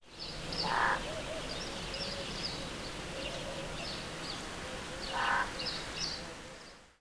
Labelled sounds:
Brown-necked Raven (Corvus ruficollis)
- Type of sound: flight call
- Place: Ksar Ghilane Oasis, Douz, Kébili, Tunisia
- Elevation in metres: 220
- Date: 2016-02-15 15:30